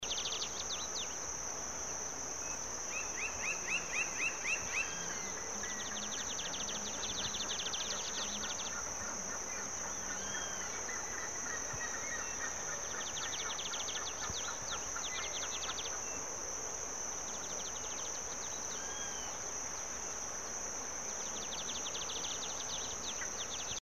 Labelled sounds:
Lined Seedeater (Sporophila lineola)
- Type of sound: song
- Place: Santa Vitória, MG, Brazil
- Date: 2009-12-29 06:50